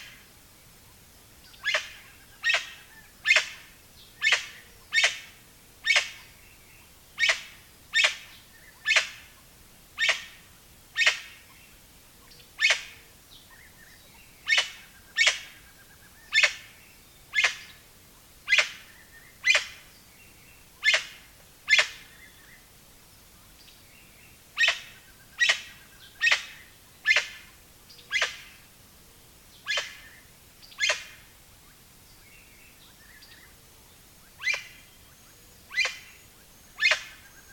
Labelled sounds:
Colombian Chachalaca (Ortalis columbiana)
- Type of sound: call